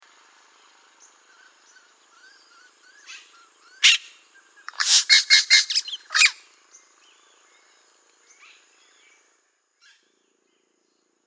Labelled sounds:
Yellow-rumped Cacique (Cacicus cela)
- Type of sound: call, imitation, song, mimicry/imitation
- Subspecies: cela
- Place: RN Chuchini, Beni Department, Bolivia
- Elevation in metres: 150
- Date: 2021-11-10 06:52